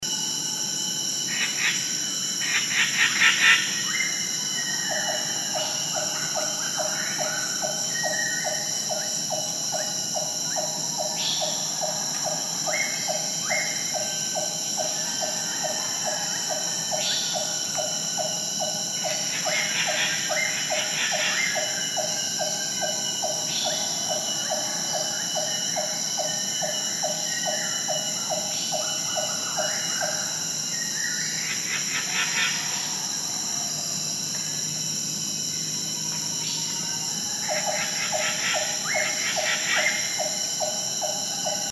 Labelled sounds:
Bornean Black Magpie (Platysmurus aterrimus)
- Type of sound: song
- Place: Kubah National Park, nr Park HQ, Sarawak, Malaysia
- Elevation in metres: 180
- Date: 2014-02-16 07:59